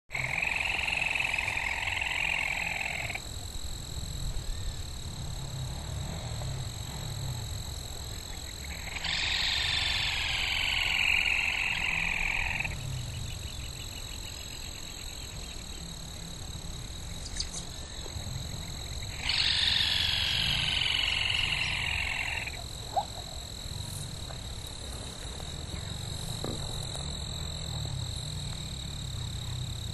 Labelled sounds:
Rufous-sided Crake (Laterallus melanophaius)
- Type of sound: song
- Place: Departamento de Salto, Uruguay
- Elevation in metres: 20
- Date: 2018-05-20 09:00